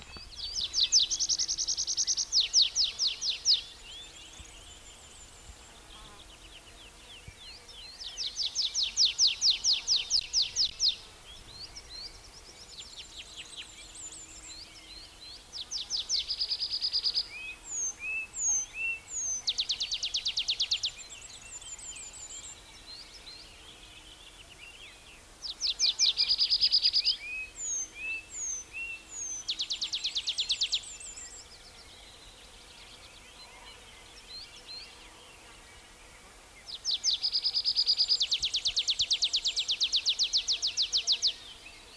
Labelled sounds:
Tree Pipit (Anthus trivialis)
- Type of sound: song
- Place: Selzach, Lebern, Solothurn, Switzerland
- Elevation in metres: 1400
- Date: 2020-05-28 08:00